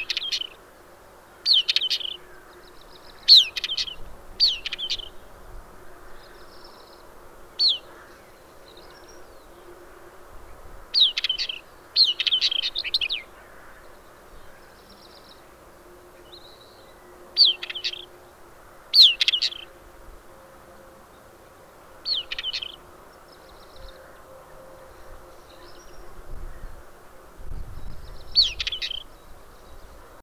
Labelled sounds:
Northern Wheatear (Oenanthe oenanthe)
- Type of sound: song